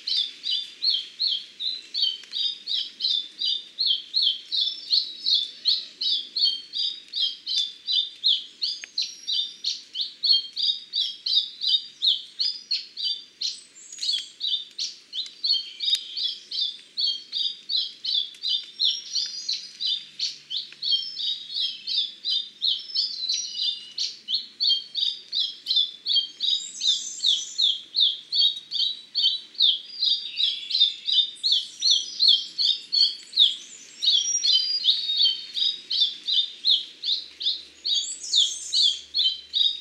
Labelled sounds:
Mountain Thrush (Turdus plebejus)
- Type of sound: song